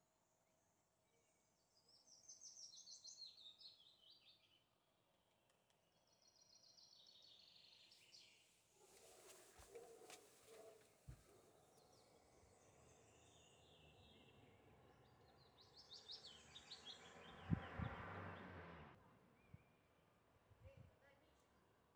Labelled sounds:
Willow Warbler (Phylloscopus trochilus)
- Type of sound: song
- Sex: male
- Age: adult
- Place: Cossato, Provincia di Biella, Piemonte, Italy
- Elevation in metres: 260
- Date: 2023-04-11 14:00
- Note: An interesting occasion to compare the similar songs structure of Phylloscopus trochilus with the near Fringilla coelebs